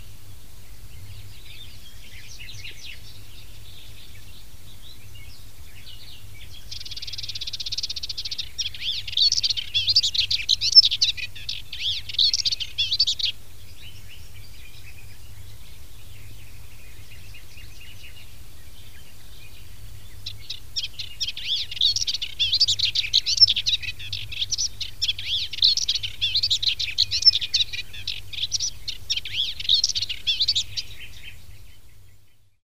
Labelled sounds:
Melodious Warbler (Hippolais polyglotta)
- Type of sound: song